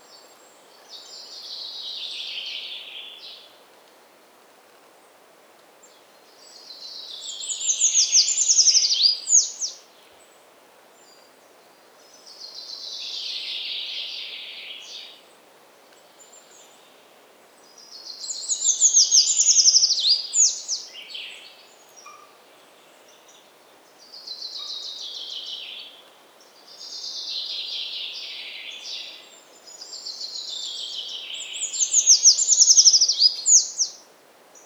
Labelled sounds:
Eurasian Treecreeper (Certhia familiaris)
- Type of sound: song